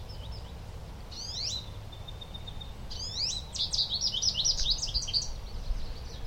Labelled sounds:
American Goldfinch (Spinus tristis)
- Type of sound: song
- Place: Châteauguay, Canada
- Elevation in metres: 30
- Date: 2015-05-14 10:00